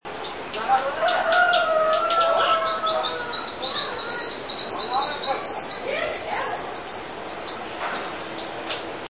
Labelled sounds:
Grassland Yellow Finch (Sicalis luteola)
- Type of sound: song
- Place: Nickerie, Suriname
- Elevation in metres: 1
- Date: 1983-09-25